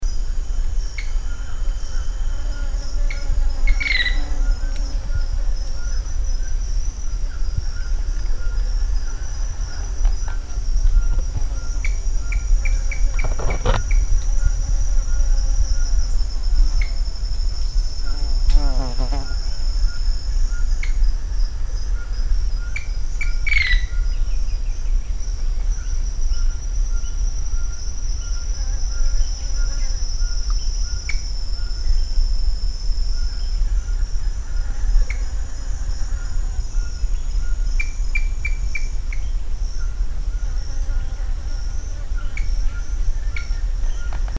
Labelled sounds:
Buff-cheeked Tody-Flycatcher (Poecilotriccus senex)
- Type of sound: call, song
- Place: Campos Amazônicos National Park, Machadinho d'Oeste, Rondônia, Brazil
- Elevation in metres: 100
- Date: 2013-10-04 06:43
- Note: Edge of campinarana